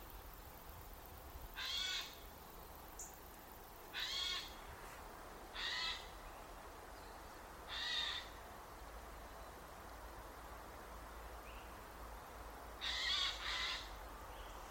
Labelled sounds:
Eurasian Jay (Garrulus glandarius)
- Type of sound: call
- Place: Margem do Rio Minho, Vila Nova de Cerveira, Viana do Castelo, Portugal
- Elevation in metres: 0
- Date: 2021-08-21 09:59